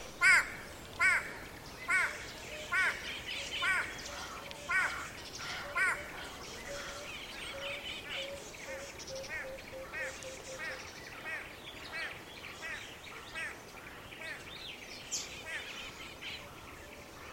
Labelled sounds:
White-bellied Go-away-bird (Crinifer leucogaster)
- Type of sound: song
- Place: Ol Pajeta Conservancy, Laikipia, Kenya
- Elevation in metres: 1800
- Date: 2015-05-03 07:00
- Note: Common throughout Al Pajeta, where there are trees